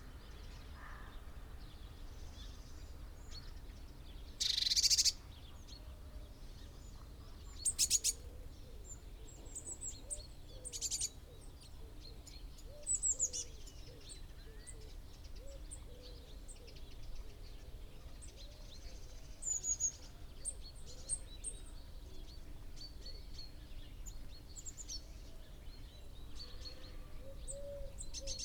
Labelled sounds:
Eurasian Blue Tit (Cyanistes caeruleus)
- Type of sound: call